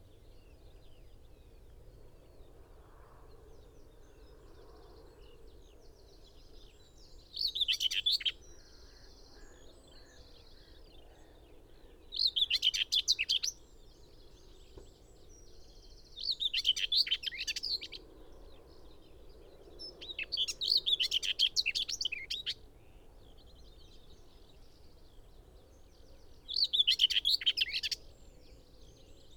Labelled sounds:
Common Whitethroat (Curruca communis)
- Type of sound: song